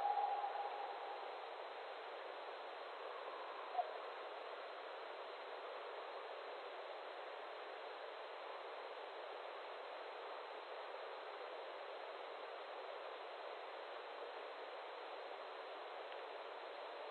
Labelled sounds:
Tawny Owl (Strix aluco)
- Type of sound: song